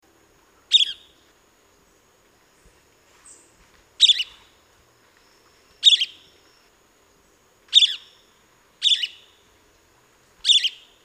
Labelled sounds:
Boat-billed Flycatcher (Megarynchus pitangua)
- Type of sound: call
- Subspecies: chrysogaster
- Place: Rio Silanche, Pedro Vicente Maldonado, Pichincha, Ecuador
- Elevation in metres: 450
- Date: 2010-07-21 09:00
- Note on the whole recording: 'chirp' call